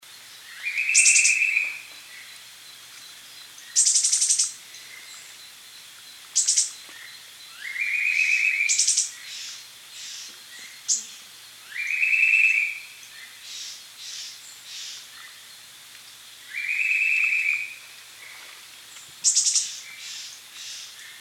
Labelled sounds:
Squamate Antbird (Myrmoderus squamosus)
- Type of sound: call
- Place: Boraceia Biological Station, SP state, Brazil
- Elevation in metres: 950
- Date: 1996-09-30 10:30